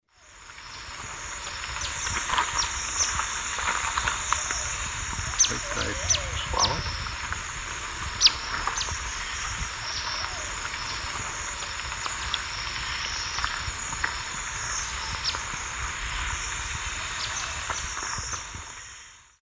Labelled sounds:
White-thighed Swallow (Atticora tibialis)
- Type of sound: flight call
- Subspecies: griseiventris
- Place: Napo: 'Gareno (Guaponi) Lodge', Ecuador
- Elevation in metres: 480